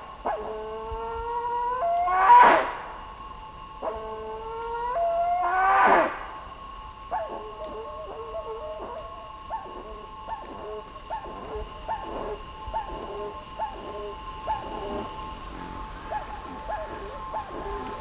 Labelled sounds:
Spix's Guan (Penelope jacquacu)
- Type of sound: call